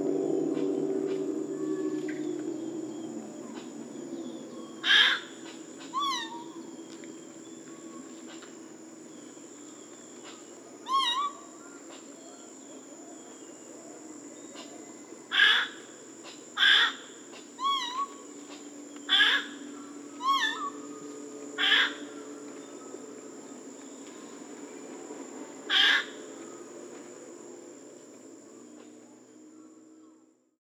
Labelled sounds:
New Guinea Friarbird (Philemon novaeguineae)
- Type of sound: call